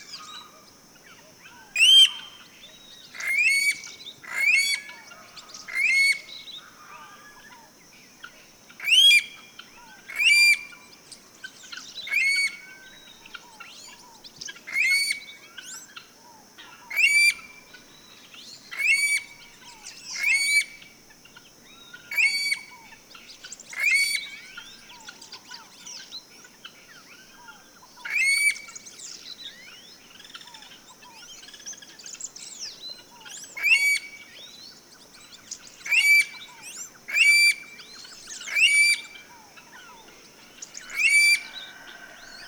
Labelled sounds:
Guira Cuckoo (Guira guira)
- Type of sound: alarme